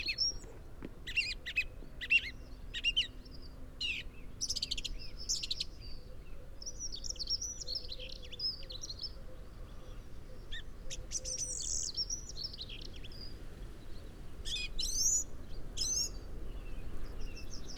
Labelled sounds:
Song Thrush (Turdus philomelos)
- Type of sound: song
- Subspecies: clarkei
- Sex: male
- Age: adult
- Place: Ryedale District, (near Helperthorpe), North Yorkshire, England, United Kingdom
- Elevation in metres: 90
- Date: 2021-02-20 08:37